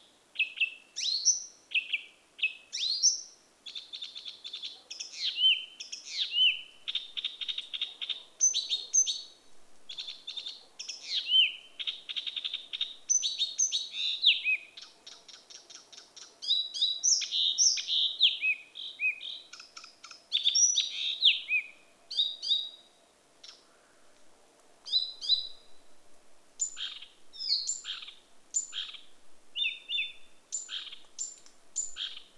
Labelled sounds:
Blyth's Reed Warbler (Acrocephalus dumetorum)